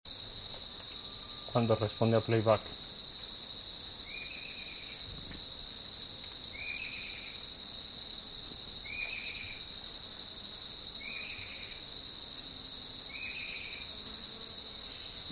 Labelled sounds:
Imeri Warbling Antbird (Hypocnemis flavescens)